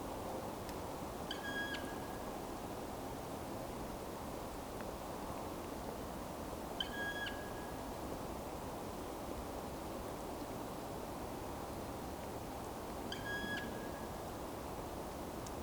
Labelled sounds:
Black Woodpecker (Dryocopus martius)